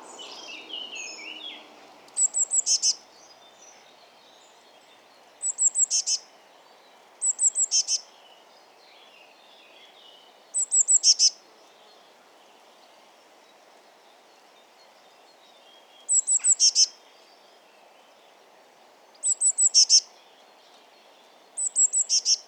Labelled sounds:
Eurasian Blue Tit (Cyanistes caeruleus)
- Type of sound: call